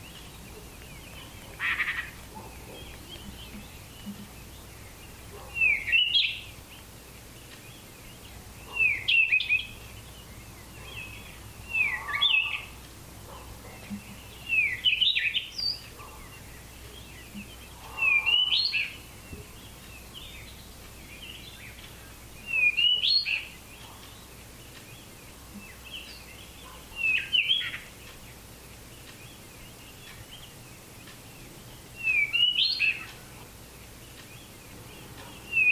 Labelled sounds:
Cape Robin-Chat (Cossypha caffra)
- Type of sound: song
- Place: Grahamstown, Western District, Eastern Cape, South Africa
- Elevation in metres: 650
- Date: 2016-03-30 06:00
- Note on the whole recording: Bird heard calling from bush in a suburban garden in the early dawn chorus